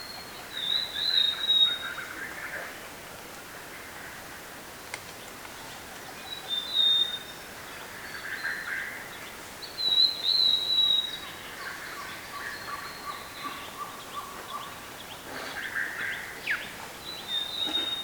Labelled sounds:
Swynnerton's Robin (Swynnertonia swynnertoni)
- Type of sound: song
- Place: Suni camp, Chita Forest, southern Udzungwa Scarp, Tanzania
- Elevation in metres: 1502
- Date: 2019-07-14 07:15
- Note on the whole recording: Accidental switch on the mic's noise reduction button. Volume increase and high pass applied using Audacity. Also, have cut away species